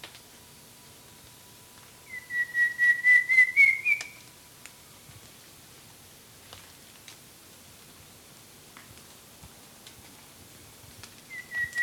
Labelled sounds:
Speckle-breasted Antpitta (Cryptopezus nattereri)
- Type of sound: song